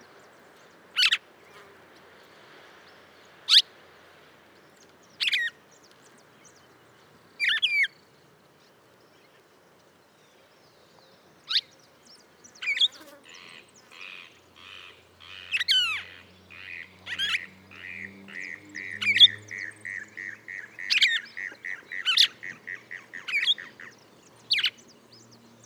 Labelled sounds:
Red-crested Cardinal (Paroaria coronata)
- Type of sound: song